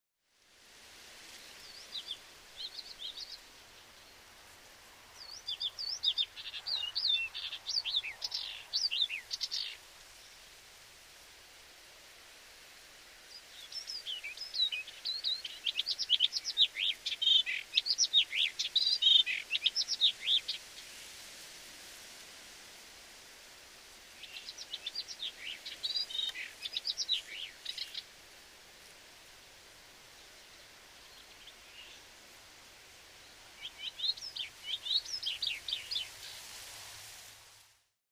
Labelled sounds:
Blyth's Reed Warbler (Acrocephalus dumetorum)
- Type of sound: song
- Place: Almaty area, Kazakhstan
- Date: 2023-05-18 10:00